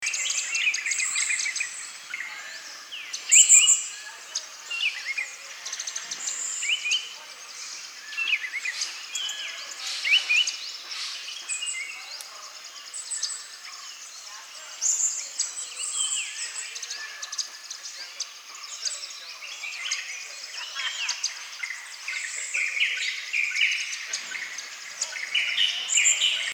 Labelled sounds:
Yellow-browed Bulbul (Acritillas indica)
- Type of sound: call
- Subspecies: indica
- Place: Thattekad Bird Sanctuary--Urulanthanni, Idukki County, Kerala, India
- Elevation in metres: 60
- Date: 2016-02-03 08:51